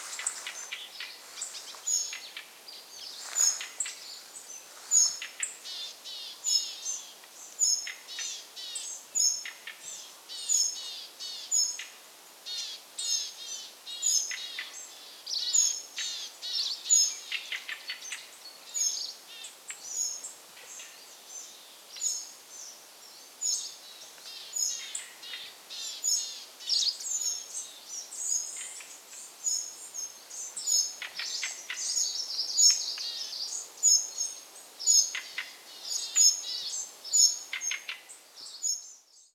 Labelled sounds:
White-throated Rock Thrush (Monticola gularis)
- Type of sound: alarm call